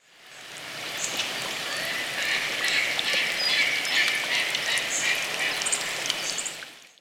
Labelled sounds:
Chestnut Teal (Anas castanea)
- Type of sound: call
- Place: South Bruny, Tasmania, Australia
- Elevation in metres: 10
- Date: 2014-11-19 09:00